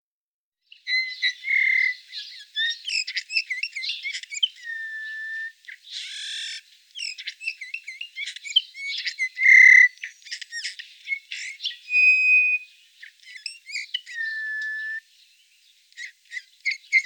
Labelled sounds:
Eurasian Bullfinch (Pyrrhula pyrrhula)
- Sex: male
- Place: viseu, Portugal
- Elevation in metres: 1000
- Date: 2018-05-31 00:00